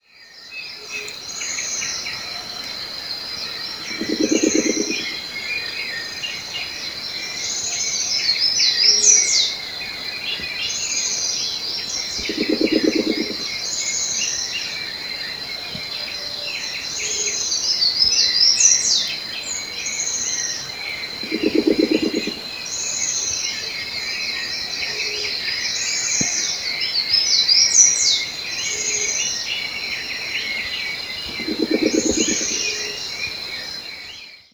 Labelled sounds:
Tawny-browed Owl (Pulsatrix koeniswaldiana)
- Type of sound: song
- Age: adult
- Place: Chacra Mariposas, departamento Oberá, Misiones, Argentina
- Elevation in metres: 220
- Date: 2019-10-13 05:40
- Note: Individuo vocalizando al amanecer, borde de selva, selva Paranaense, con zonas en regeneración, y plantaciones abandonadas de Té (Camellia sinensis)